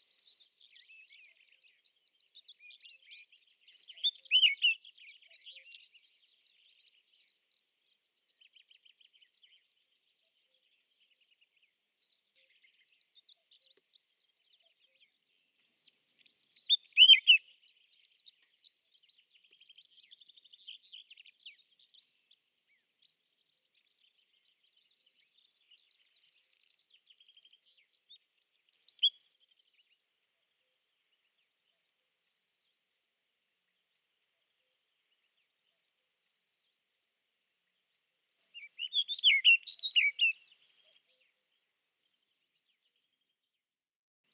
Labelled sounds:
Common Rock Thrush (Monticola saxatilis)
- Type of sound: song
- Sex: male
- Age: adult
- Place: Alt Urgell (near Cabó), Lérida, Cataluña, Spain
- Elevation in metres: 1200
- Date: 2021-05-22 11:00